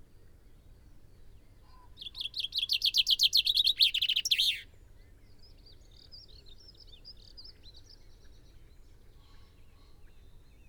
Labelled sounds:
Common Chaffinch (Fringilla coelebs)
- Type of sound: song